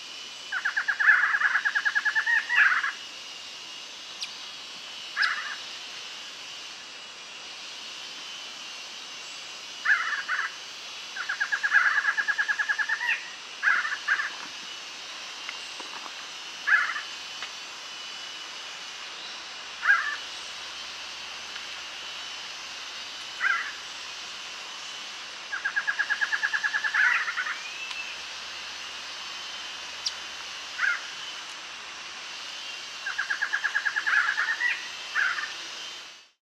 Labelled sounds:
Black-crowned Antshrike (Thamnophilus atrinucha)